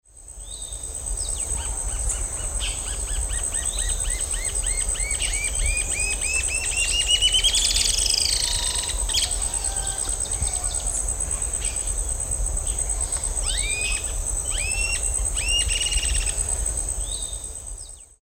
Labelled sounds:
Rufous-tailed Jacamar (Galbula ruficauda)
- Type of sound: song
- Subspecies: melanogenia
- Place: Esmeraldas: Playa de Oro, village and vicinity, Río Santiago, Ecuador
- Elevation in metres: 60
- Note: Moore et al. 2013: Bird Sounds of Ecuador DVD After playback?